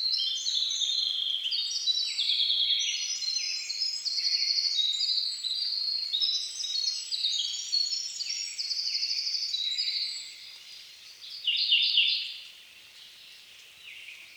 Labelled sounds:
Mourning Warbler (Geothlypis philadelphia)
- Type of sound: song